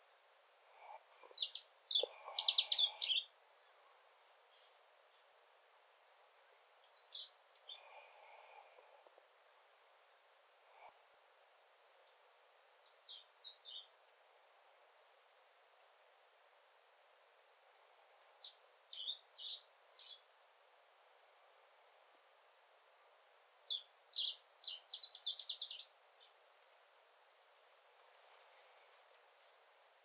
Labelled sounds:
Cetti's Warbler (Cettia cetti)
- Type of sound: song